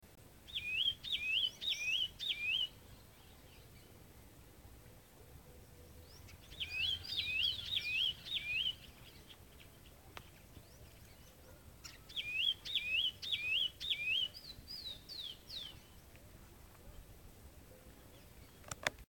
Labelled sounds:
Grey-eyed Greenlet (Hylophilus amaurocephalus)
- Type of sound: song
- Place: Serra Grande-Pão de Açúcar-alagoas-Brasil, Brazil
- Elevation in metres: 300
- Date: 2012-06-12 08:39
- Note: Pe da serra